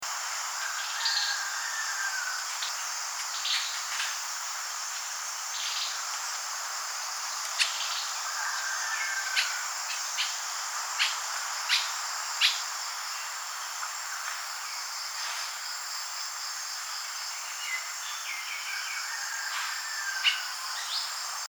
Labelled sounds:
Pacific Swallow (Hirundo tahitica)
- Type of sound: call, flight call
- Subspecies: javanica
- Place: Tioman Island, south of Juara Village, Malaysia
- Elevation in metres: 1
- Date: 2013-09-28 07:08
- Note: Calls, some probably in flight, of bird(s) under a bridge where breeding